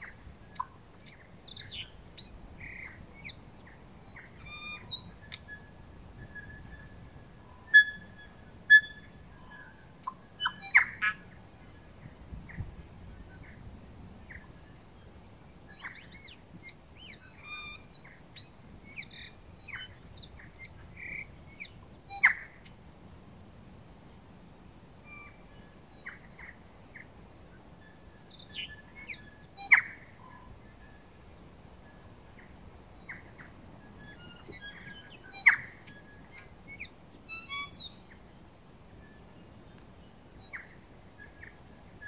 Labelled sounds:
Tui (Prosthemadera novaeseelandiae)
- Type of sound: dawn song